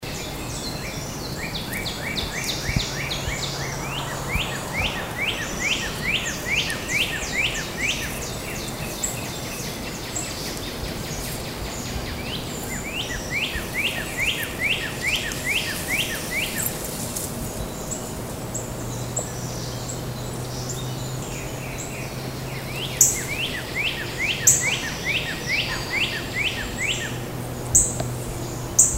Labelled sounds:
Northern Cardinal (Cardinalis cardinalis)
- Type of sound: call, song
- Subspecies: cardinalis
- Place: Knoxville, Tennessee, United States
- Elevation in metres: 100
- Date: 2010-05-12